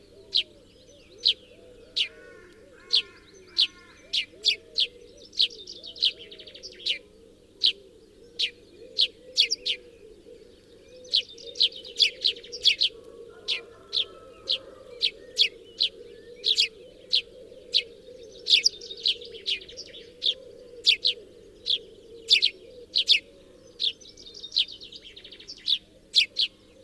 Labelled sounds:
Eurasian Tree Sparrow (Passer montanus)
- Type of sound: call
- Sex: female, male
- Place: Ryedale District (near Helperthorpe), North Yorkshire, England, United Kingdom
- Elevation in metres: 80
- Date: 2013-06-14 04:31